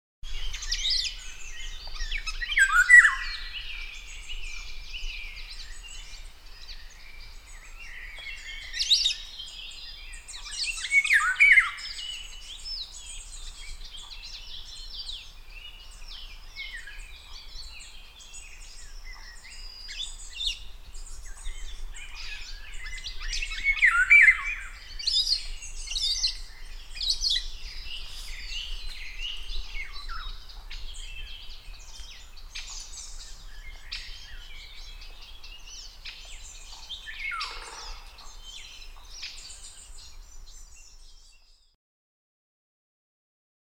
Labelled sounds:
Eurasian Golden Oriole (Oriolus oriolus)
- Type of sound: song
- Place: Działdowo, działdowski, warmińsko-mazurskie, Poland
- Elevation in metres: 150
- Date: 2019-07-12 14:30